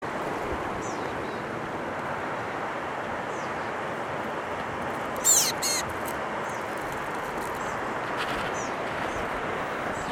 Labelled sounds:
Grey-headed Chickadee (Poecile cinctus)
- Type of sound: begging call
- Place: Momskiy Natsional'nyy Ulus, Sakha Republic, Russian Federation
- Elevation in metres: 340
- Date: 2018-07-10 08:30